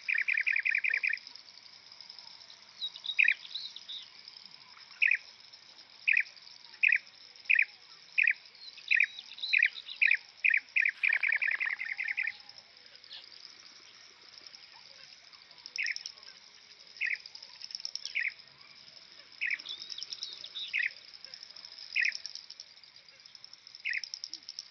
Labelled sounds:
Little Rush Warbler (Bradypterus baboecala)
- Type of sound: song